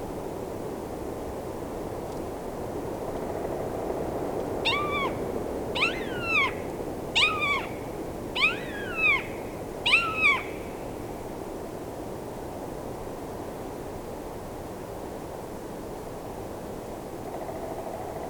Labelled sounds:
Siberian Jay (Perisoreus infaustus)